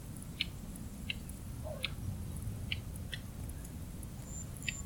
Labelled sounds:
Bluethroat (Luscinia svecica)
- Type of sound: call
- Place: Thaton, Chiang Mai, Thailand
- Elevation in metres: 440
- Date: 2020-01-18 08:00